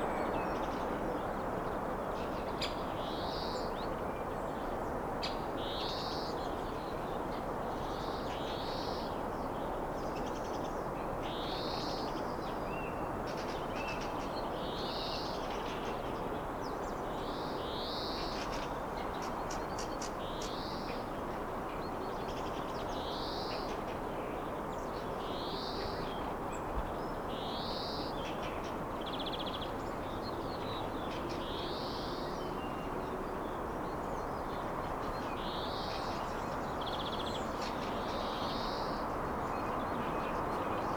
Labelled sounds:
European Greenfinch (Chloris chloris)
- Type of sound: call